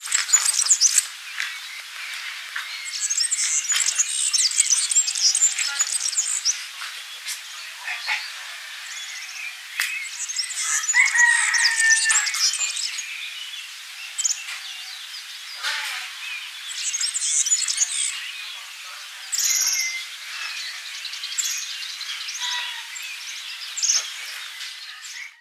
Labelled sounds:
European Serin (Serinus serinus)
- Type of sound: song
- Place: Chania, Crete, Crete Region, Greece
- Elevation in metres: 200
- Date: 2016-05-14 17:30